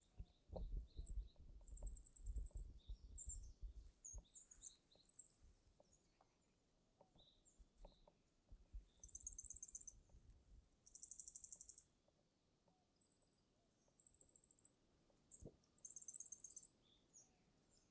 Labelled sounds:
Yellow-faced Grassquit (Tiaris olivaceus)
- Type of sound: song
- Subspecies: olivaceus
- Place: Manglar, El Rosario, Puerto Esperanza, Viñales, Pinar del Río, Cuba
- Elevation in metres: 10
- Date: 2021-03-16 09:30